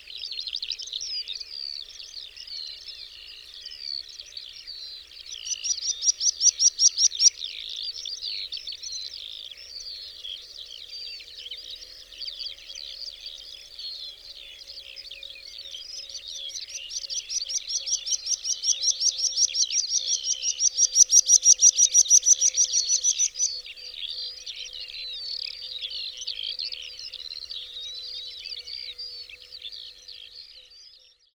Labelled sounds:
Meadow Pipit (Anthus pratensis)
- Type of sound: song